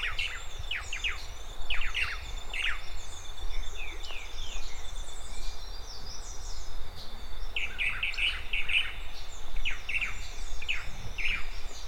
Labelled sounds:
Blue Manakin (Chiroxiphia caudata)
- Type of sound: song